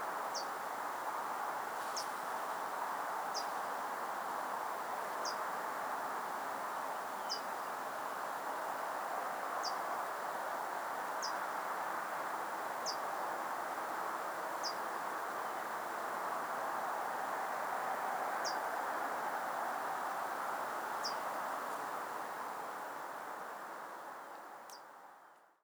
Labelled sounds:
Rufous-collared Sparrow (Zonotrichia capensis)
- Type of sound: call